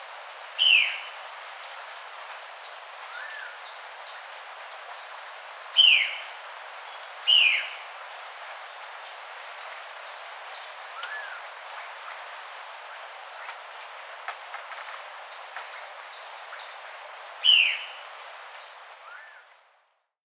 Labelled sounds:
Violaceous Jay (Cyanocorax violaceus)
- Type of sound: call
- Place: Napo: V.Sumaco: 1 km S "Wild Sumaco Lodge", Ecuador
- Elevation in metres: 1500
- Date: 2017-10-17 13:00